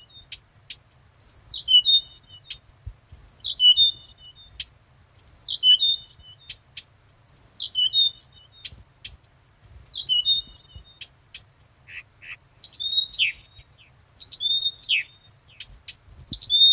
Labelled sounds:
Blyth's Reed Warbler (Acrocephalus dumetorum)